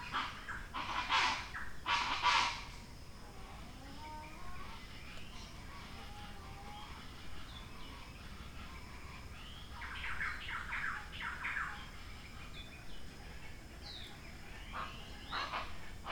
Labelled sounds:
Chaco Chachalaca (Ortalis canicollis)
- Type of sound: call